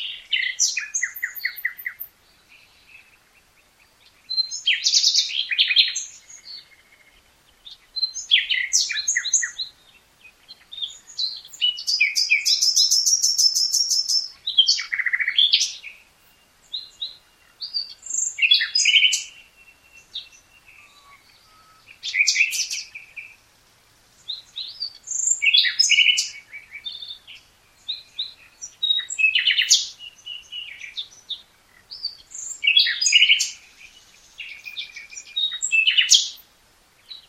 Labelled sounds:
Common Nightingale (Luscinia megarhynchos)
- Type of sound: song